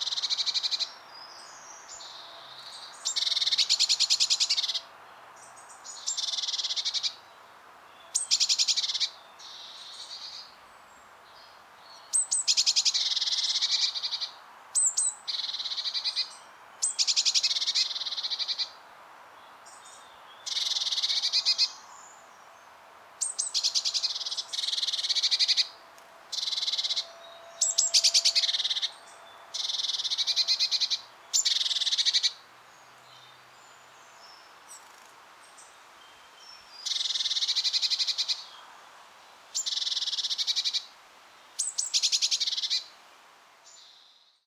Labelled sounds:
Eurasian Blue Tit (Cyanistes caeruleus)
- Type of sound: call